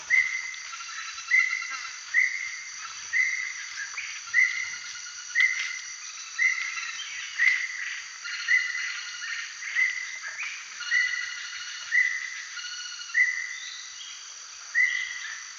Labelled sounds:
Blue-eared Barbet (Psilopogon duvaucelii)
- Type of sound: call
- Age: adult
- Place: Nameri National Park, India
- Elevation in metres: 120
- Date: 2024-02-14 15:00